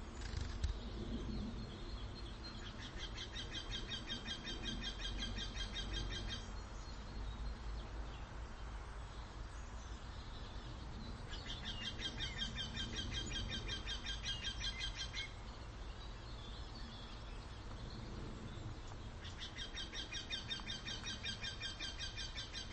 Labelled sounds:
Eurasian Wryneck (Jynx torquilla)
- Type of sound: song